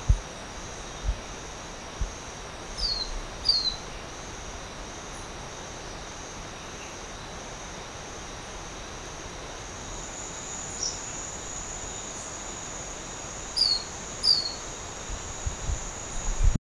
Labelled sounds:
Lemon-browed Flycatcher (Conopias cinchoneti)